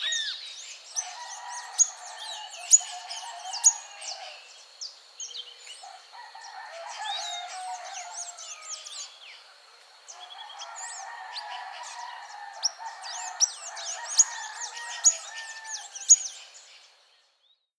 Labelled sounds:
Yellow-olive Flatbill (Tolmomyias sulphurescens)
- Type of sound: song